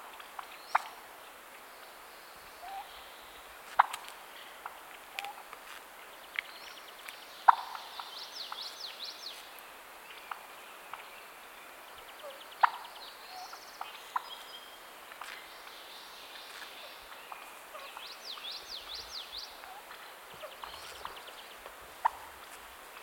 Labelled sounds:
Wild Turkey (Meleagris gallopavo)
- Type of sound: call